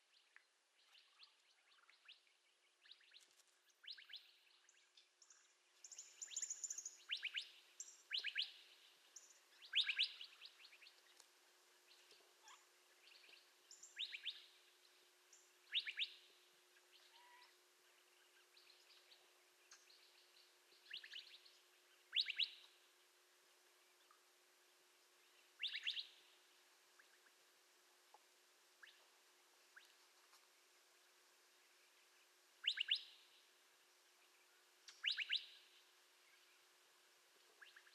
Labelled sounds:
Curve-billed Thrasher (Toxostoma curvirostre)
- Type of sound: dawn calling